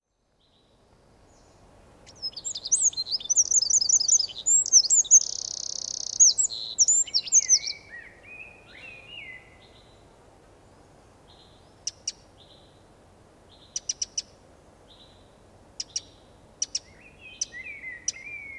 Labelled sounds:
Eurasian Wren (Troglodytes troglodytes)
- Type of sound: alarm call, song
- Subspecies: kabylorum
- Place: Forêt du Remel, Menzel Jemil, Gouvernorat de Bizerte, Tunisia
- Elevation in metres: 30
- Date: 2015-05-11 18:30